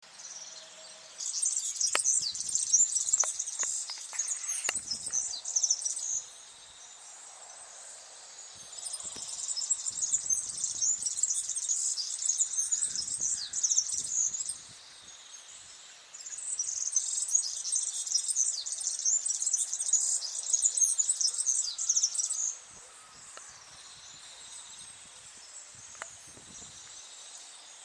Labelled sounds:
European Serin (Serinus serinus)
- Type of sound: song
- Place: Margem do Rio Minho, Vila Nova de Cerveira, Viana do Castelo, Portugal
- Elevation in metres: 20
- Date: 2018-06-23 05:44